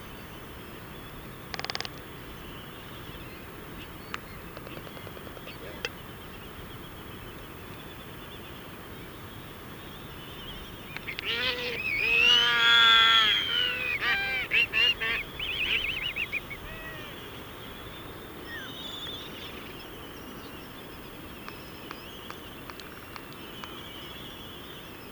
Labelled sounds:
Black-footed Albatross (Phoebastria nigripes)